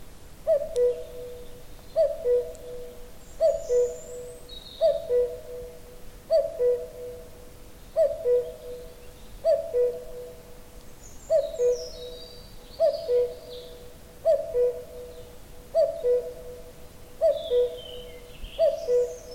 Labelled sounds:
Common Cuckoo (Cuculus canorus)
- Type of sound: song
- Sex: male
- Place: Stolowe Mts. National Park, Kłodzko County, Lower Silesian Voivodeship, Poland
- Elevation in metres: 750
- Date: 2016-05-22 21:00